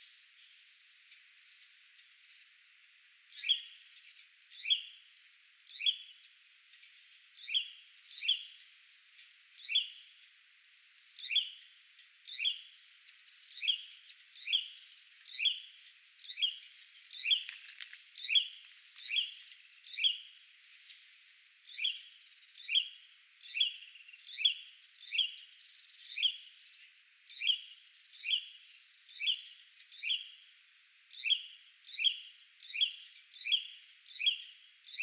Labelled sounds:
Hutton's Vireo (Vireo huttoni)
- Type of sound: song